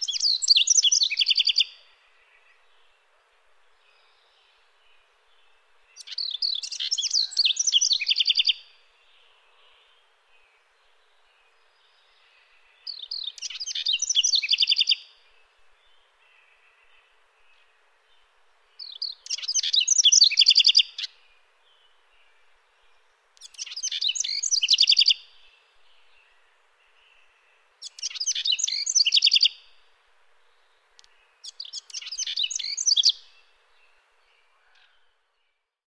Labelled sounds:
House Wren (Troglodytes aedon)
- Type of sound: song